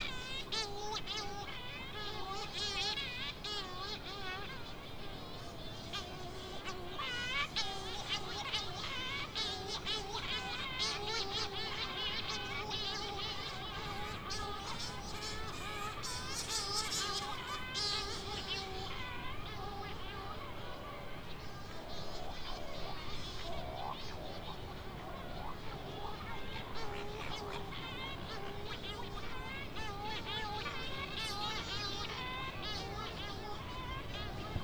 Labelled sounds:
Cory's Shearwater (Calonectris borealis)
- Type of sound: nocturnal flight call, song
- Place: Fajã da Serreta, Angra do Heroísmo, Azores, Portugal
- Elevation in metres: 50
- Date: 2022-04-30 20:38